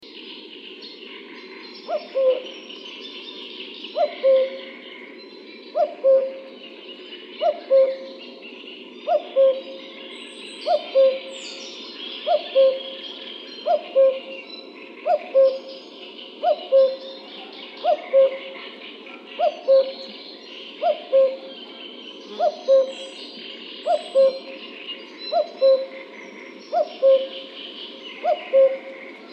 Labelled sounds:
Common Cuckoo (Cuculus canorus)
- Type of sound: song
- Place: Wielkopolski National Park, Wielkopolskie Voivodeship, Poland
- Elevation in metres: 85
- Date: 2012-05-11